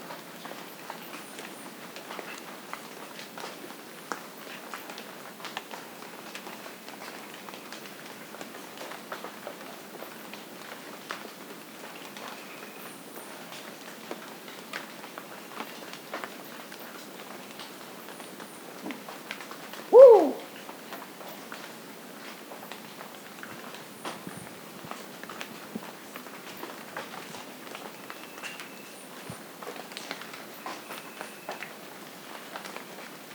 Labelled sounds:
Black-banded Owl (Strix huhula)
- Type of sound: song